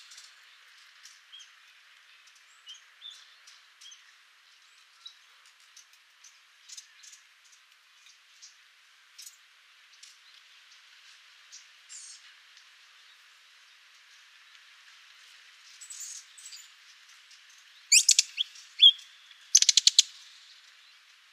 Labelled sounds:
Violet-crowned Hummingbird (Leucolia violiceps)